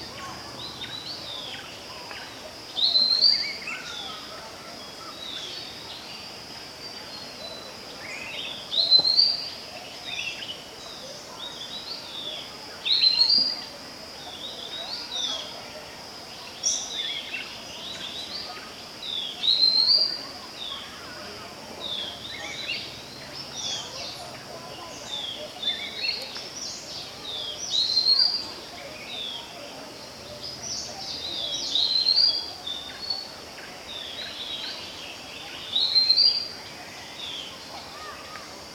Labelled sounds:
Grey-headed Canary-flycatcher (Culicicapa ceylonensis)
- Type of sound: full song